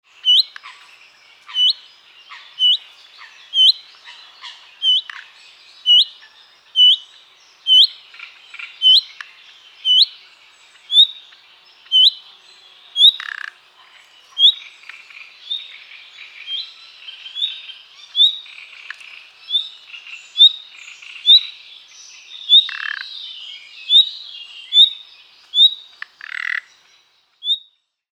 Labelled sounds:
Common Nightingale (Luscinia megarhynchos)
- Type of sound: alarm call
- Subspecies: megarhynchos
- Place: Złotoryja (near Kopacz), Powiat złotoryjski, Dolnośląskie, Poland
- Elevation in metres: 180
- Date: 2022-06-04 06:00